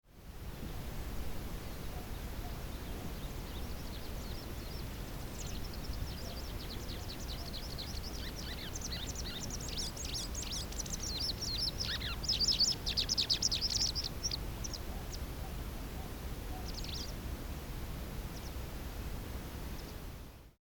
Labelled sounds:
White Wagtail (Motacilla alba)
- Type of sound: alarm call
- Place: Paldiski linn, Harju maakond, Estonia
- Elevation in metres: 25
- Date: 2017-05-02 07:00